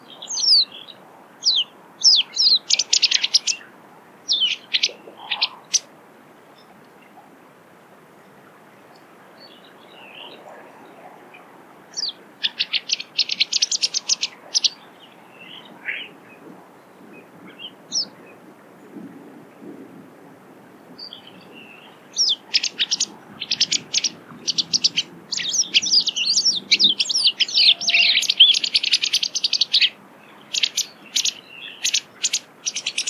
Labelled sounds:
White Wagtail (Motacilla alba)
- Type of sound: song
- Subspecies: lugens
- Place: Sakai, Osaka, Japan
- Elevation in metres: 0
- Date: 2020-02-12 10:48